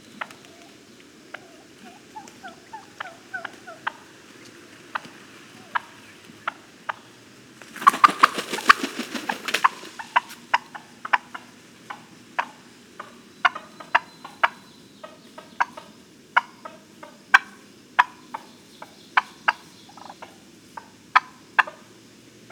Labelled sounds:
Wild Turkey (Meleagris gallopavo)
- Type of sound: call